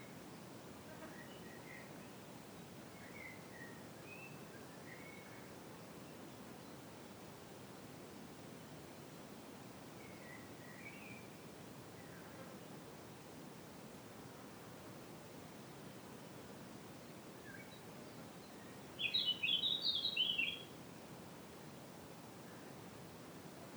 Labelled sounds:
Eurasian Blackcap (Sylvia atricapilla)